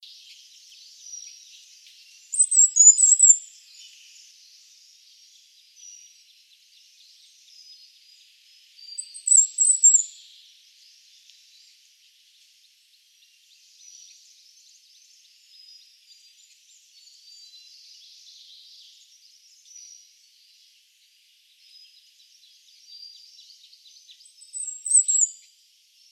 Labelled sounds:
Chestnut-crowned Warbler (Phylloscopus castaniceps)
- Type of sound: song
- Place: Doi Inthanon National Park, Chiang Mai, Thailand
- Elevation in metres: 1600
- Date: 2015-02-21 10:30